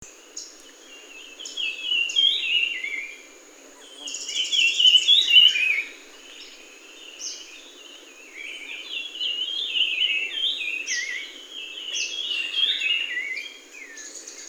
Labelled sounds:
Brown-cheeked Fulvetta (Alcippe poioicephala)
- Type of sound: call
- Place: Netravali WLS, South Goa, Goa, India
- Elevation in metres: 200
- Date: 2009-05-08 06:20